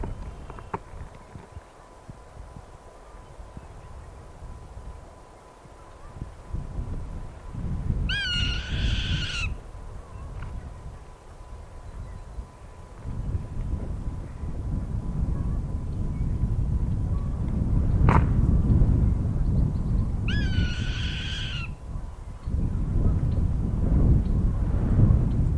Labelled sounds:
Swainson's Hawk (Buteo swainsoni)
- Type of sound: call
- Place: Idaho (near Roberts), Jefferson County, Idaho, United States
- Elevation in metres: 1500
- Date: 2017-05-07 10:07
- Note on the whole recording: Recording Modified: No Habitat: Wetland bordering agriculture. Behavior: Perched in tree. Plumage: Unknown Sex: Unknown Weather: Overcast, 50s, moderate wind